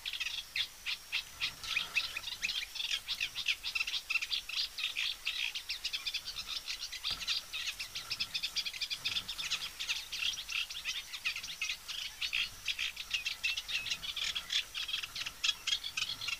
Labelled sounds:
African Reed Warbler (Acrocephalus baeticatus)
- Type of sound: song